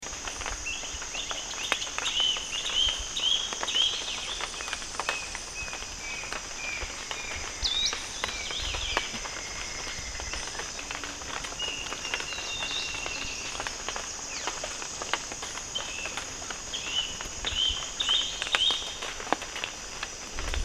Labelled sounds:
Zimmer's Flatbill (Tolmomyias assimilis)
- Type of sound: song
- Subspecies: calamae
- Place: Machadinho d'Oeste, Rondônia, Brazil
- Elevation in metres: 120
- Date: 2014-01-28 10:00